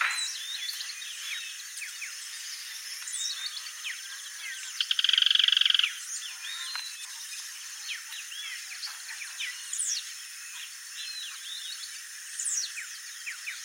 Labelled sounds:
Yellow-chinned Spinetail (Certhiaxis cinnamomeus)
- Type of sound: song
- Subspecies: cinnamomeus
- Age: adult
- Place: Mahaica River, Guyana
- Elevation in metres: 0
- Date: 2020-01-20 06:00
- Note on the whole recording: Calls from a single individual perched in middle of small bush along riverside in early morning